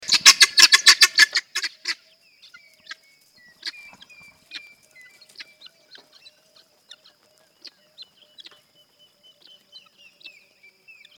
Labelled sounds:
Helmeted Guineafowl (Numida meleagris)
- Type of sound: call
- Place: Lake Manyara NP various locations, Babati, Arusha Region, Tanzania
- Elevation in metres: 1000
- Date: 2017-10-31 07:19